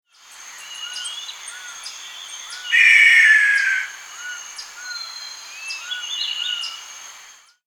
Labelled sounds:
Yellow-throated Woodpecker (Piculus flavigula)